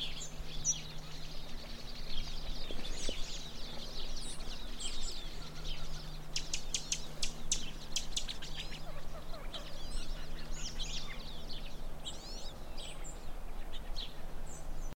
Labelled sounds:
Sooty Fox Sparrow (Passerella unalaschcensis)
- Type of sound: song